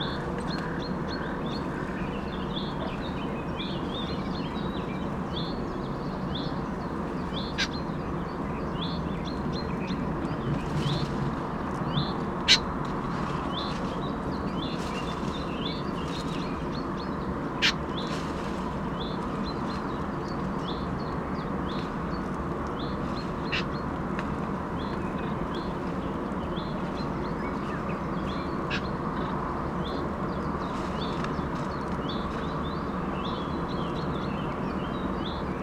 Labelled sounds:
Eurasian Reed Warbler (Acrocephalus scirpaceus)